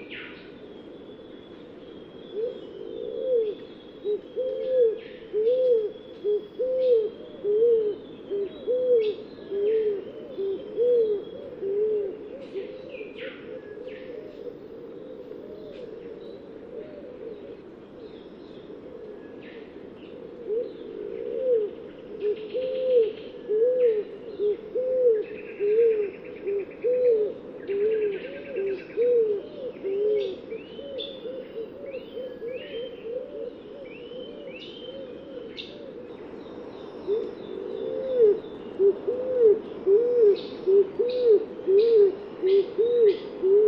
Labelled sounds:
Red-bellied Fruit Dove (Ptilinopus greyi)
- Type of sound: song